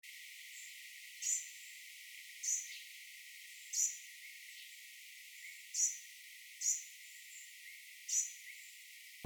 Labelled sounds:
Greenish Warbler (Phylloscopus trochiloides)
- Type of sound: call
- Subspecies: viridanus
- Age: juvenile
- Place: Cheboksary, gorod Cheboksary, Республика Чувашская - Чувашия, Russian Federation
- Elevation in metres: 190
- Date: 2016-07-15 09:30